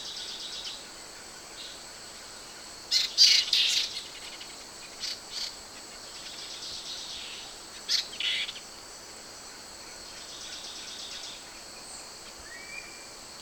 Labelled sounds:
Pin-striped Tit-Babbler (Mixornis gularis)